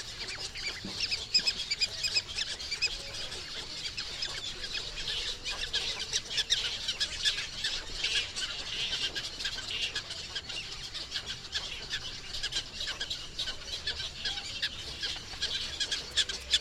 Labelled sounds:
Western Cattle Egret (Bubulcus ibis)